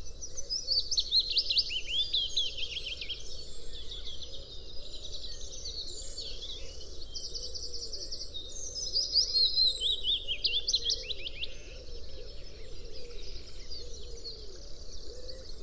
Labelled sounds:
Willow Warbler (Phylloscopus trochilus)
- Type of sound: song